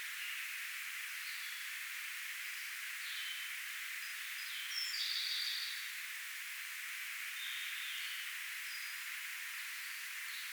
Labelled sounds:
Siberian Blue Robin (Larvivora cyane)
- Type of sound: song